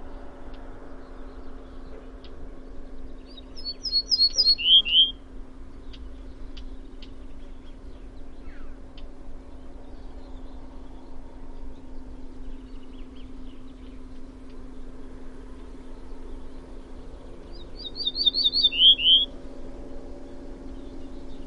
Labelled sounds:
Ortolan Bunting (Emberiza hortulana)
- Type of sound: song